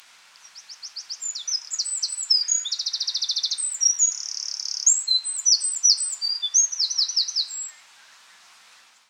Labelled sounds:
Eurasian Wren (Troglodytes troglodytes)
- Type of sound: song
- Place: City of Westminster (near London), Greater London, England, United Kingdom
- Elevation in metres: 30
- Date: 2018-06-26 13:30